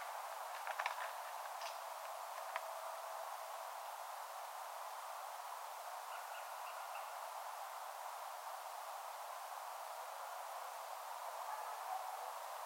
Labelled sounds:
European Green Woodpecker (Picus viridis)